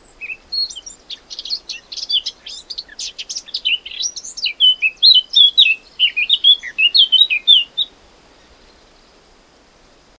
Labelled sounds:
Eurasian Blackcap (Sylvia atricapilla)
- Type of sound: song